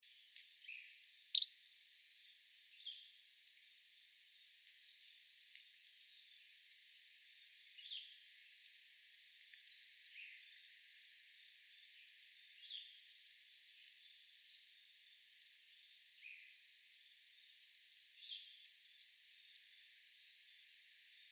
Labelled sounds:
Buff-breasted Flycatcher (Empidonax fulvifrons)
- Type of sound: phrases, song
- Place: Southwestern Research Station (SWRS), Cave Creek Canyon, Chiricahua Mountains, Cochise County, Arizona, United States
- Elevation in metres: 1600
- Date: 2012-06-18 06:39